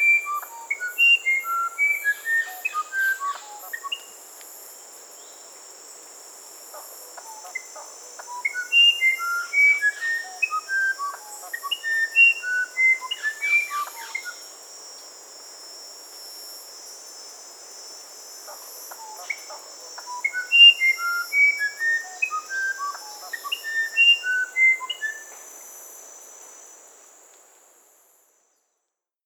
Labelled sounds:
Musician Wren (Cyphorhinus arada)
- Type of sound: song